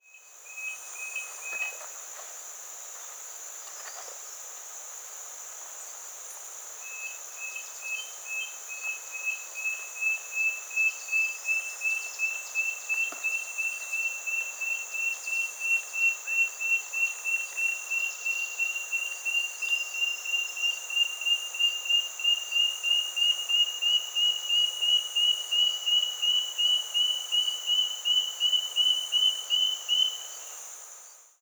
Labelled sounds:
Moluccan Cuckoo (Cacomantis aeruginosus)
- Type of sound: song
- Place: Wamlana Logging Road, Buru, Indonesia
- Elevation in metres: 950
- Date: 2017-05-26 09:30